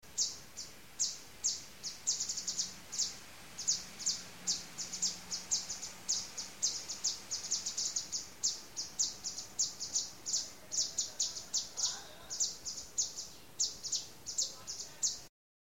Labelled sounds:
Grey-headed Canary-flycatcher (Culicicapa ceylonensis)
- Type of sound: call
- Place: Dehradun, Dehradun, Uttarakhand, India
- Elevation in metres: 600
- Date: 2013-01-02 11:00